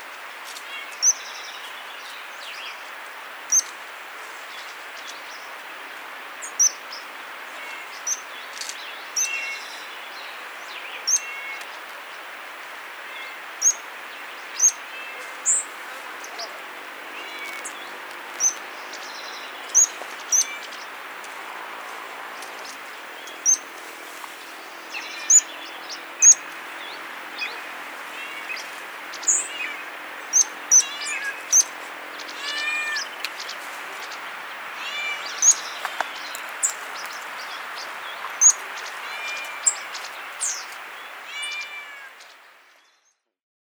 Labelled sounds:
Brown-capped Tit-Spinetail (Leptasthenura fuliginiceps)
- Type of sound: call
- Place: Quillacollo, Cochabamba Department, Bolivia
- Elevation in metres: 3000
- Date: 2016-09-11 07:30
- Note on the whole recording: Calls from a pair in response to playback from <2m up in arid disturbed brush and agriculture on rocky slope above river